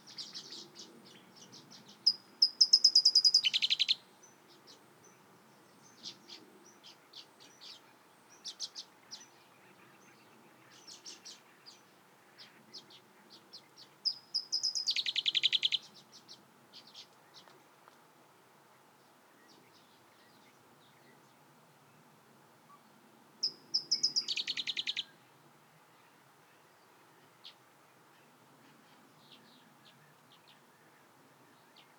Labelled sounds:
California Towhee (Melozone crissalis)
- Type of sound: song